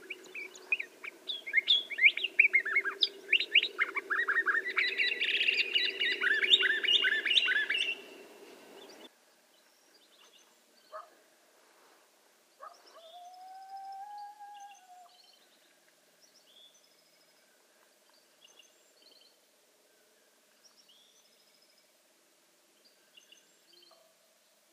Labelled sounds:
Lesser Nighthawk (Chordeiles acutipennis)
- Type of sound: song